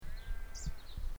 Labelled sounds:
Greenish Warbler (Phylloscopus trochiloides)
- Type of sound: call
- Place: Quendale, Shetland Islands, Scotland, United Kingdom
- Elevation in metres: 10
- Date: 2022-09-01 12:30
- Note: Call from migrant in sycamores